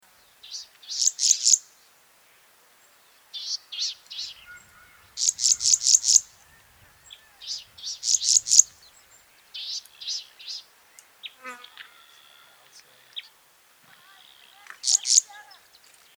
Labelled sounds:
Pale Prinia (Prinia somalica)
- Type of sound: song
- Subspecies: erlangeri
- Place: Filtu area, Oromia, Ethiopia
- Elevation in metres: 1400
- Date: 2015-12-18